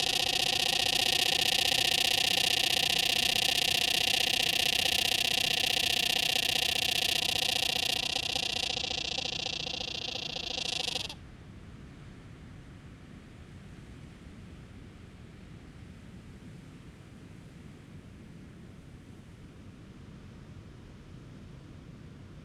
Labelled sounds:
Grey Petrel (Procellaria cinerea)
- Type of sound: song